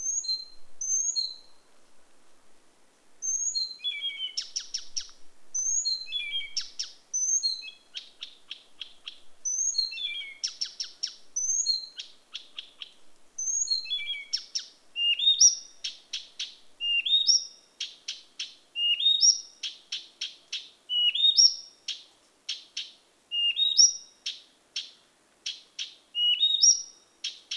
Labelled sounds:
Blyth's Reed Warbler (Acrocephalus dumetorum)